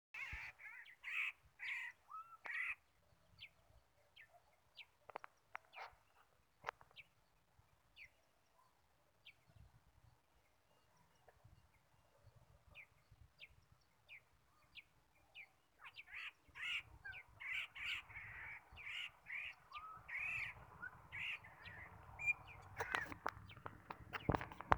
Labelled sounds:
Hildebrandt's Starling (Lamprotornis hildebrandti)
- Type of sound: song
- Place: kwakilusu, oloitoktok, Kenya
- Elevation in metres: 1400
- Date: 2018-04-01 18:26
- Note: a northern greyheaded sparrow heard in the middle of the recording